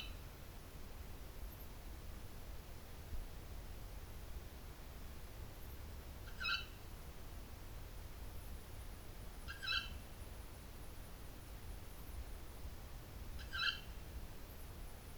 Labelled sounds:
Tawny Owl (Strix aluco)
- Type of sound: begging call